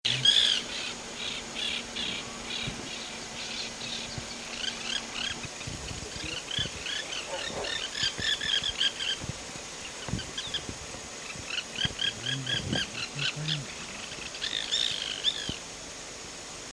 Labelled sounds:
White Woodpecker (Melanerpes candidus)
- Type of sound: call, song
- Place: Aracruz, Espirito Santo, Brazil
- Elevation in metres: 60
- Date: 2013-02-04 08:00